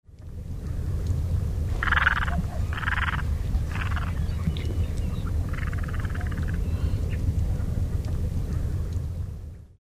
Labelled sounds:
Great Egret (Ardea alba)
- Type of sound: alarm call
- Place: Mirandola, Provincia di Modena, Emilia-Romagna, Italy
- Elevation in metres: 10
- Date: 2016-12-04 15:24